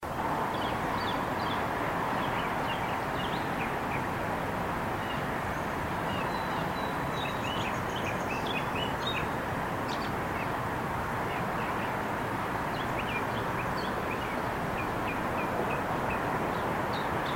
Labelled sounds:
Northern Mockingbird (Mimus polyglottos)
- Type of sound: song
- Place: Yard, Croton, New York, United States
- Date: 2013-03-30 10:09